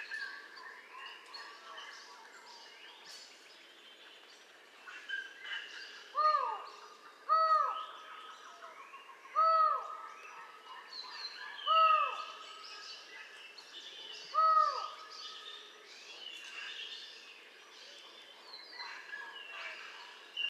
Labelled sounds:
Collared Forest Falcon (Micrastur semitorquatus)
- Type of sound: call